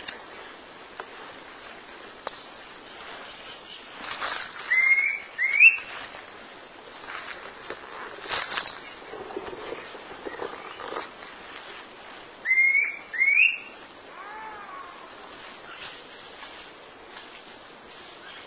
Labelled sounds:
Santa Marta Antpitta (Grallaria bangsi)
- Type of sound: song